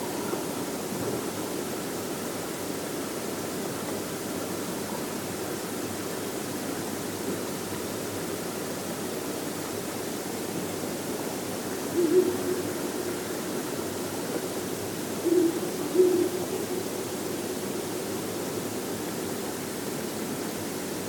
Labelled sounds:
Tawny Owl (Strix aluco)
- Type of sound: song